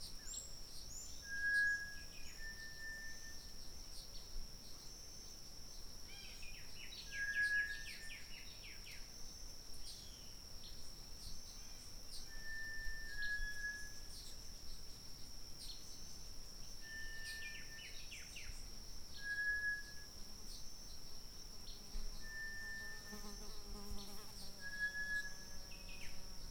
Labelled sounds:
Cinereous Tinamou (Crypturellus cinereus)
- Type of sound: song